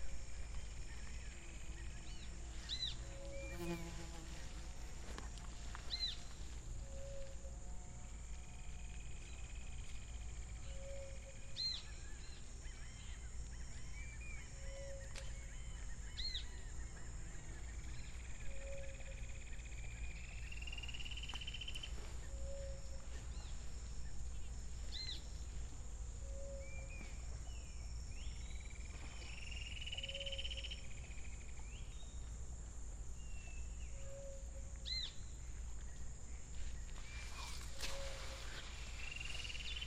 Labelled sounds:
Amazonian Streaked Antwren (Myrmotherula multostriata)